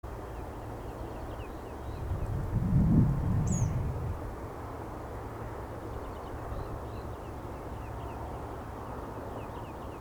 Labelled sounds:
Red-throated Pipit (Anthus cervinus)
- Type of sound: flight call
- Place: Noyabrsk, Gorod Noyabr'sk, Yamalo-Nenetskiy, Russian Federation
- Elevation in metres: 90
- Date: 2018-06-04 07:30